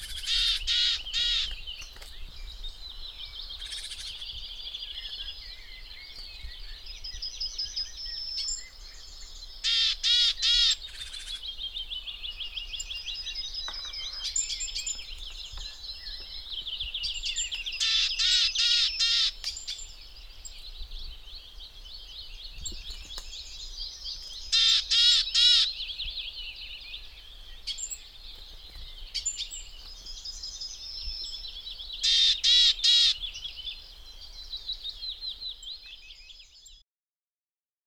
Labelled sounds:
Willow Tit (Poecile montanus)
- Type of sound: call